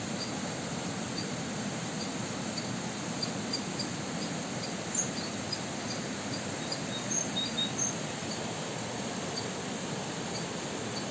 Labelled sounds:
Lesser Spotted Woodpecker (Dryobates minor)
- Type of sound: alarm call
- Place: Cuenca Alta del Manzanares (near Soto del Real), Madrid, Comunidad de Madrid, Spain
- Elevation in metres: 1100
- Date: 2020-05-22 9:11